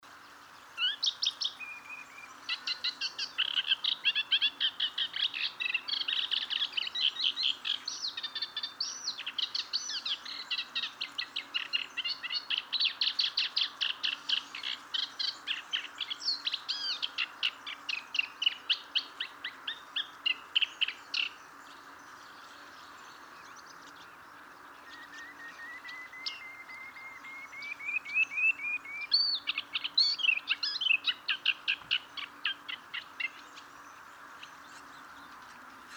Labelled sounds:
Moustached Warbler (Acrocephalus melanopogon)
- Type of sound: song
- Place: Embassament d'Utxesa-Secà, Segrià, Catalunya, Spain
- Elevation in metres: 150
- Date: 2018-03-31 09:30